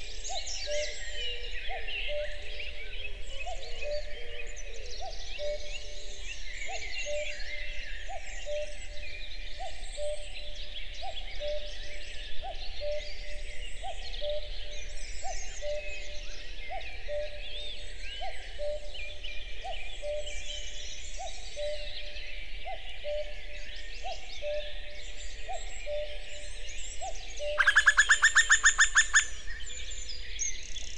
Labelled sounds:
Common Cuckoo (Cuculus canorus)
- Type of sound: song